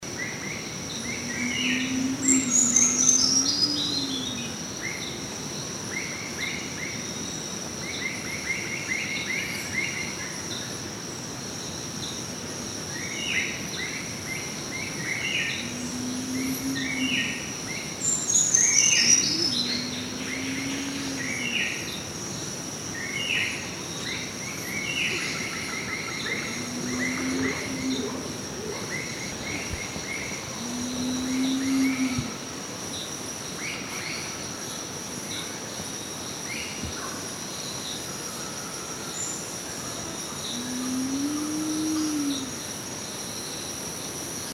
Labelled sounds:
Red-knobbed Imperial Pigeon (Ducula rubricera)
- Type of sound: song
- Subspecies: rufigula
- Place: mid Baranaigasi Ridge, Makira, Solomon Islands
- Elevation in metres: 550
- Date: 2006-12-05 06:45
- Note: Not seen. Tape ref. A 432-435, 448